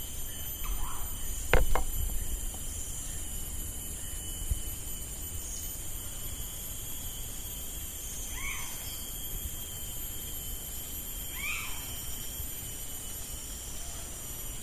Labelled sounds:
Banded Broadbill (Eurylaimus javanicus)